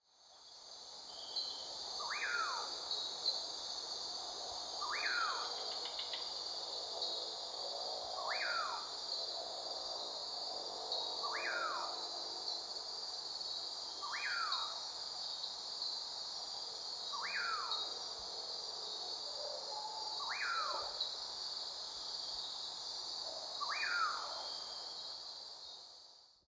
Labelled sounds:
Pauraque (Nyctidromus albicollis)
- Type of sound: song
- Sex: male
- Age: adult
- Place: Puerto Viejo de Sarapiqui, Sarapiqui, Heredia Province, Costa Rica
- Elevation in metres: 40
- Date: 2018-09-20 22:00